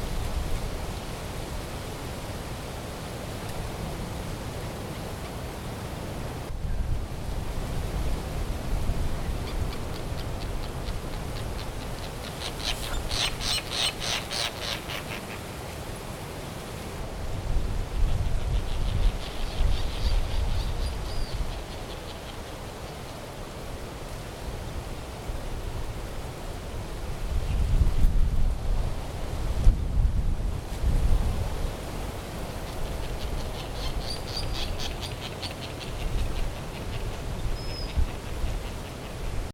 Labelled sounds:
White Tern (Gygis alba)